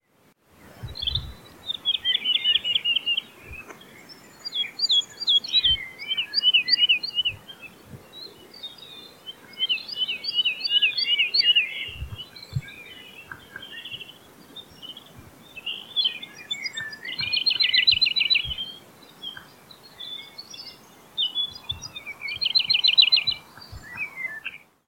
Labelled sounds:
Woodlark (Lullula arborea)
- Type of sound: song
- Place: Guerlédan, Côtes-d'Armor, Bretagne, France
- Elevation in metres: 260
- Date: 2021-04-04 10:30